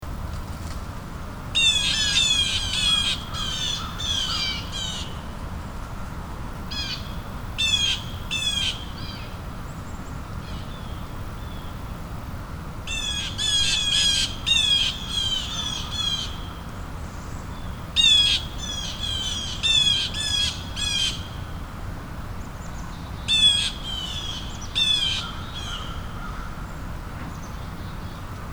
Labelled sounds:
Blue Jay (Cyanocitta cristata)
- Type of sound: call
- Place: Point Pleasant Park, Halifax, Nova Scotia, Canada
- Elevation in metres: 20
- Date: 2007-07-21 9:00